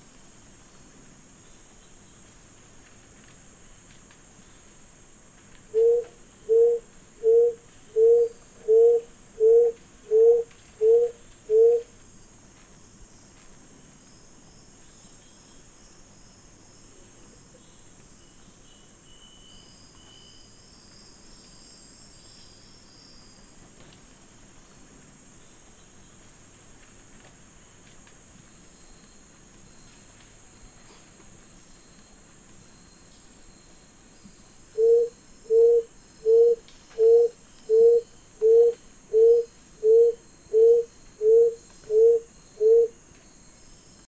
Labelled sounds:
Five-colored Barbet (Capito quinticolor)
- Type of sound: song